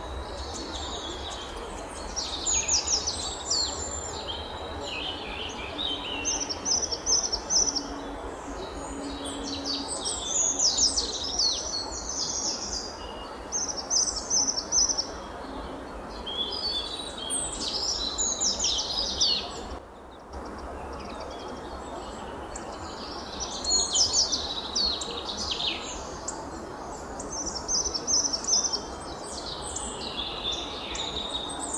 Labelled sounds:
European Crested Tit (Lophophanes cristatus)